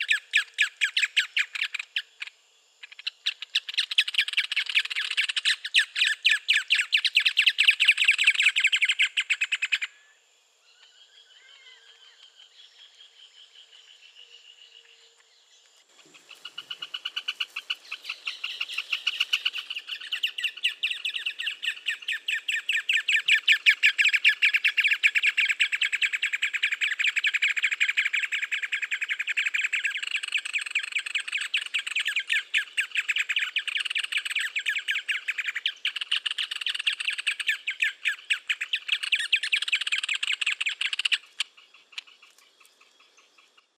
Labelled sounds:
Grey-crested Cacholote (Pseudoseisura unirufa)